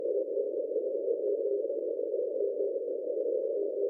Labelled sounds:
Copper Pheasant (Syrmaticus soemmerringii)
- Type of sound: song
- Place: Hita, Oita, Japan
- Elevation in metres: 750
- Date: 2024-04-14 14:30